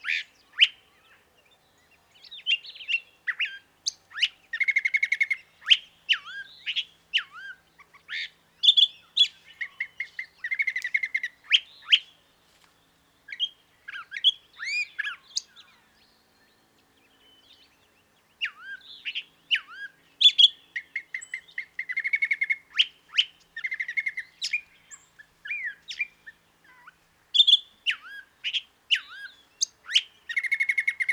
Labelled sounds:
Ocellated Thrasher (Toxostoma ocellatum)
- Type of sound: song